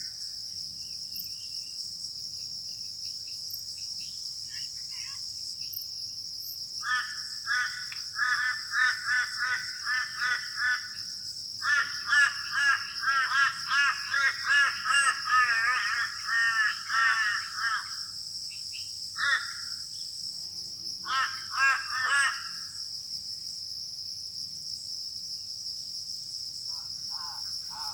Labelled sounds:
Torresian Crow (Corvus orru)